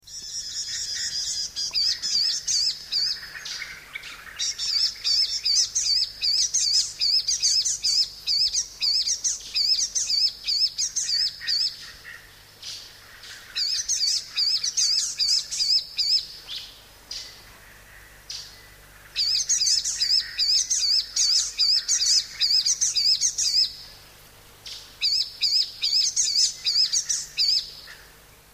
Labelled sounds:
Red-capped Forest Warbler (Artisornis metopias)
- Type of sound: call
- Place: Ndundulu, Udzungwa Mts, Iringa Region, Tanzania
- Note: Typical fast call notes - here presented in a duet